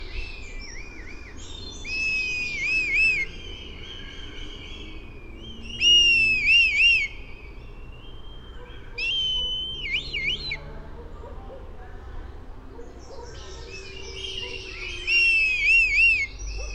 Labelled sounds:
Red Kite (Milvus milvus)
- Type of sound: call
- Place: Ireland (near Avoca), Wicklow, County Wicklow, Ireland
- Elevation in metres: 30
- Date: 2021-06-17 20:00